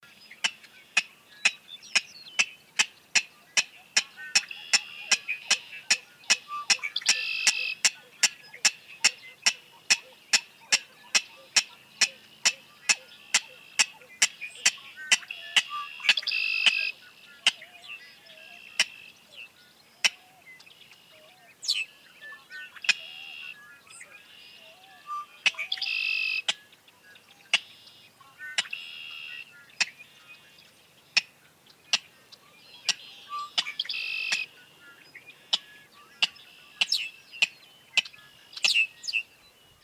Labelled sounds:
King Rail (Rallus elegans)
- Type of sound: call
- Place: Private property near Matthews, New Madrid County, Missouri, United States
- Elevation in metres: 87
- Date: 2020-04-05 09:00
- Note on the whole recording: King Rail observed and recorded while on Missouri River Bird Observatory transect survey on private property in New Madrid County, Missouri. This bird vocalized intermittently throughout the ~3.5-hour survey and was audible to multiple biologists from a distance. Calling from within a fairly small patch of cattails on the edge of some flooded grassland. Recording taken with Olympus WS-823